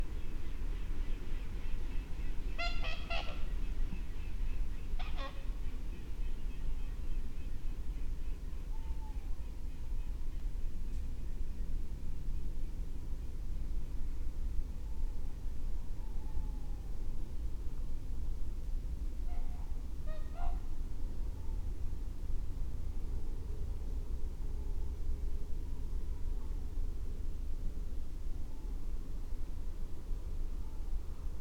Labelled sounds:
Whooper Swan (Cygnus cygnus)
- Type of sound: flight call, wing beats
- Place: Ryedale District (near West Heslerton), North Yorkshire, England, United Kingdom
- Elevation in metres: 150
- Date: 2009-12-01 06:42